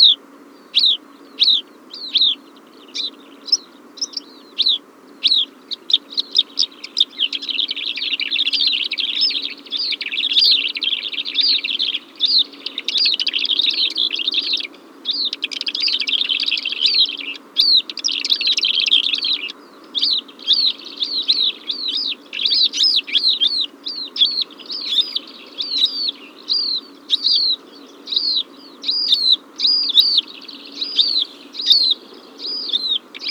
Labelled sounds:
Mediterranean Short-toed Lark (Alaudala rufescens)
- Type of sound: song